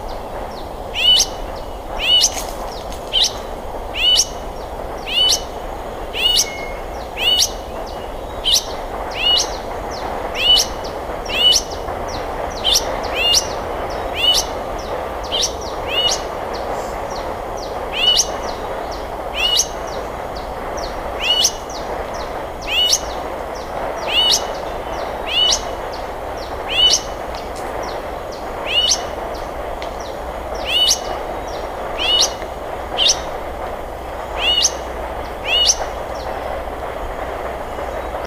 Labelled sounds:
Olive Bulbul (Iole viridescens)
- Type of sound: call